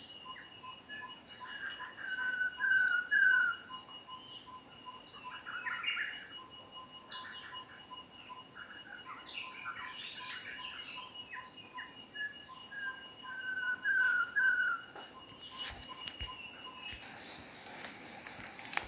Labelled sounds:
Red-tailed Bristlebill (Bleda syndactylus)
- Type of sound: call